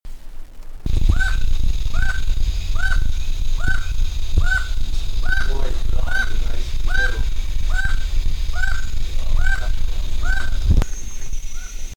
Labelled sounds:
Chestnut-tipped Toucanet (Aulacorhynchus derbianus)
- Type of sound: song
- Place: Between Tarapoto and Yurimaguas, San Martin, Peru
- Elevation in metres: 1000
- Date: 2005-09-05 8:20